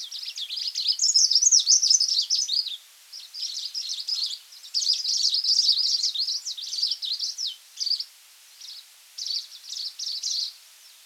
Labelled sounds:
Two-barred Warbler (Phylloscopus plumbeitarsus)